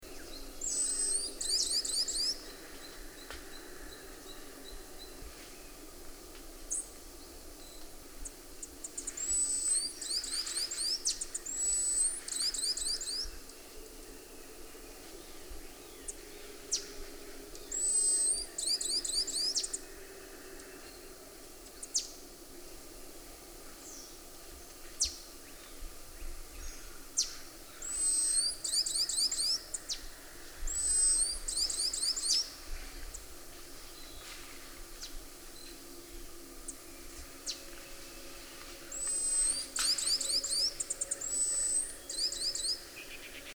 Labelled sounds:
Masked Tanager (Stilpnia nigrocincta)
- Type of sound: song
- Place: Vilhena, Rondônia, Brazil
- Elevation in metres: 600
- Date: 2016-07-23 09:30